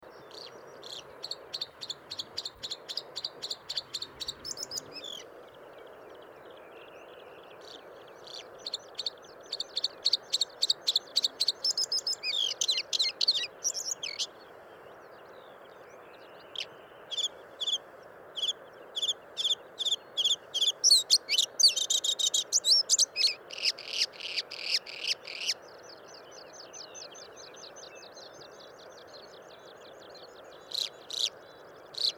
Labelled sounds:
Bluethroat (Luscinia svecica)
- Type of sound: song
- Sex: male
- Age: adult
- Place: Folldal kommune, Innlandet, Norway
- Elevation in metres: 1000
- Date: 2021-06-06 05:32
- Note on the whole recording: Streaming water in the background